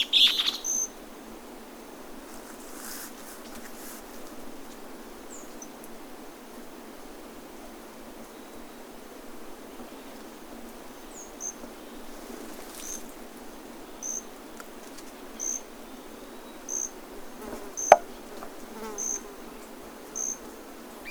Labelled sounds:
Yellow-bellied Elaenia (Elaenia flavogaster)